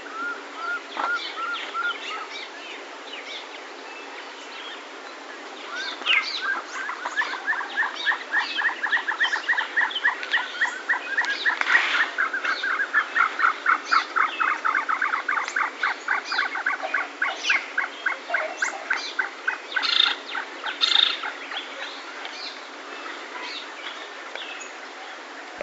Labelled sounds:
Russet-throated Puffbird (Hypnelus ruficollis)